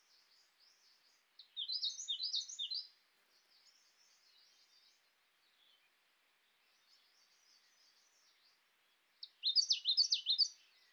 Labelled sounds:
Alström's Warbler (Phylloscopus soror)
- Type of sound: song